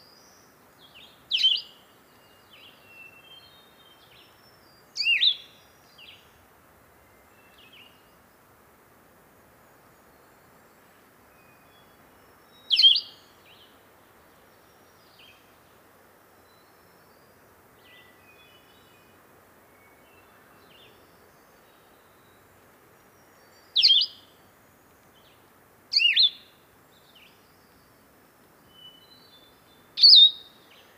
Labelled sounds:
Blue-headed Vireo (Vireo solitarius)
- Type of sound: song